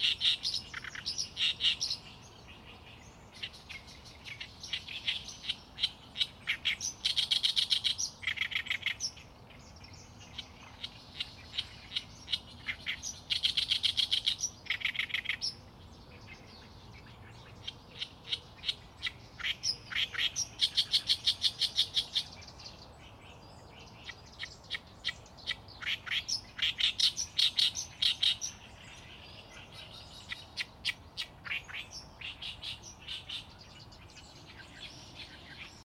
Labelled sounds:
Oriental Reed Warbler (Acrocephalus orientalis)
- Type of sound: song